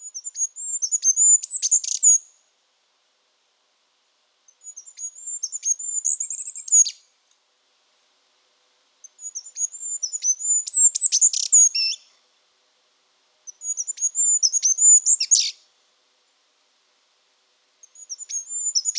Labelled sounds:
Goldcrest (Regulus regulus)
- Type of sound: song